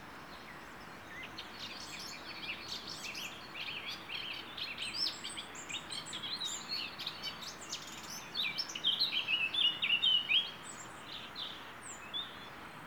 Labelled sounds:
Eurasian Blackcap (Sylvia atricapilla)
- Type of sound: imitation, song, mimicry/imitation
- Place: Frutzauwald bei Forstgarten, Bez. Feldkirch, Vorarlberg, Austria
- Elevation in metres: 440
- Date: 2022-04-04 09:30